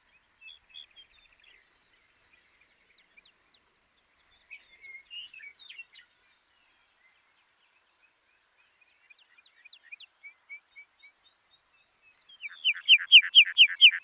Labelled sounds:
Lark Bunting (Calamospiza melanocorys)
- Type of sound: song